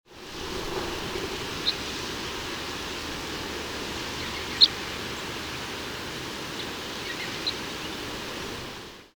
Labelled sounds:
Red Crossbill (Loxia curvirostra)
- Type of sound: flight call
- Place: Horns Båtvarv, Sweden
- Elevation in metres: 0
- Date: 2023-11-05 08:38
- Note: First call might be a two-barred